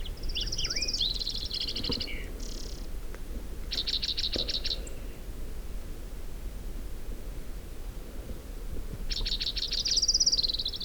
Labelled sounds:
Orange-crowned Warbler (Leiothlypis celata)
- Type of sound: song
- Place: Kinney Creek drainage, Pocatello, Bannock County, Idaho, United States
- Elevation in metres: 1514
- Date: 2018-04-29 07:30
- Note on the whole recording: An Orange-crowned Warbler singing among woody, leafy shrubs just above the creek. No other Orange-crowned Warblers in the immediate vicinity, but other songbirds are clearly abundant. The riparian habitat bordered heterogeneous upland steppe shrubs with juniper patches until the juniper forest began